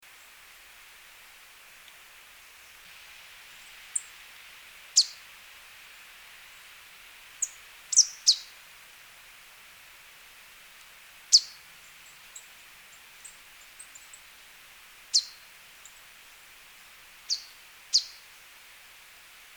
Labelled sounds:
Marsh Tit (Poecile palustris)
- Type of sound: call
- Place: Libramont-Chevigny, Luxembourg, Wallonie, Belgium
- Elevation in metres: 440
- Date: 2017-12-30